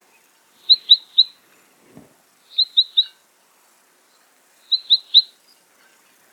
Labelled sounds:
Long-tailed Rosefinch (Carpodacus sibiricus)
- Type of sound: call
- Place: Bereiven Monastery, Mongolia
- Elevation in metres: 1325
- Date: 2010-07-25 12:00